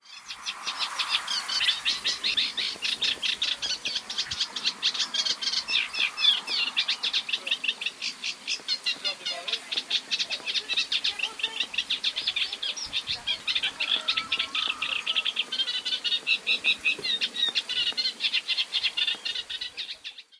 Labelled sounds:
Eurasian Reed Warbler (Acrocephalus scirpaceus)
- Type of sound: song
- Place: Hortobagy Nal Park, Hungary
- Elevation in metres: 85
- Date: 2010-10-05 10:00